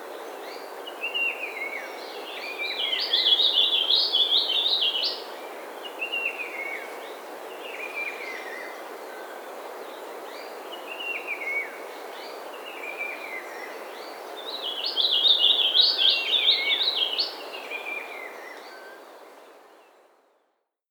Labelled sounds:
Brown-capped Vireo (Vireo leucophrys)
- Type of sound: song